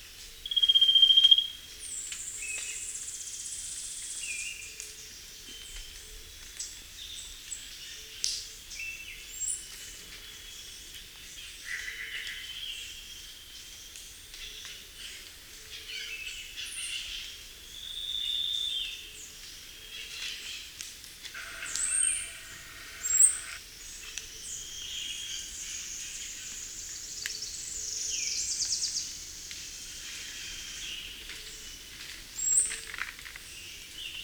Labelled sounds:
Golden-breasted Fruiteater (Pipreola aureopectus)
- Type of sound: call